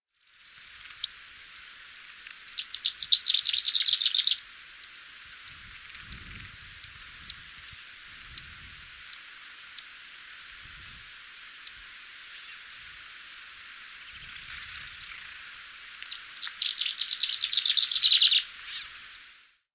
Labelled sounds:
Greenish Yellow Finch (Sicalis olivascens)
- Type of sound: song
- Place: Chiguata area, Peru
- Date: 2009-08-06 06:30
- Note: ID certainty 100%. (Archiv. tape 548 side A track 128 seq. A)